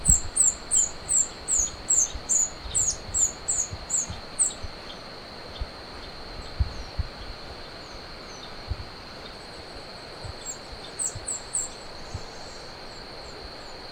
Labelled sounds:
Tepui Whitestart (Myioborus castaneocapilla)
- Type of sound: call
- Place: Acampamento base do Monte Roraima, Venezuela
- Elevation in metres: 1900
- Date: 2017-02-04 07:00